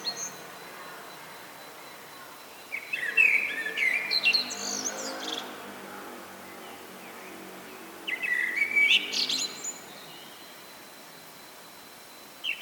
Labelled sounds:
Common Blackbird (Turdus merula)
- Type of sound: song